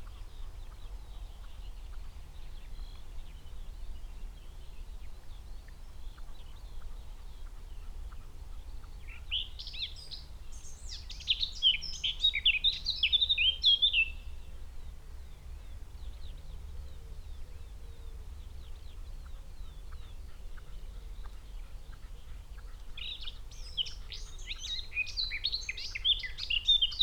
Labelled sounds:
Eurasian Blackcap (Sylvia atricapilla)
- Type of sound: song